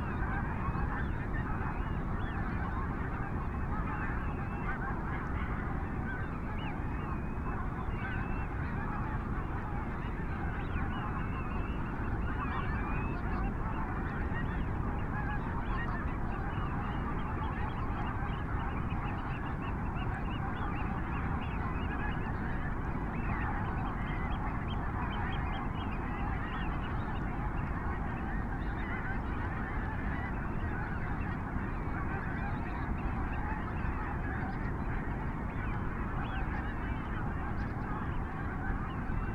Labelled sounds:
Pink-footed Goose (Anser brachyrhynchus)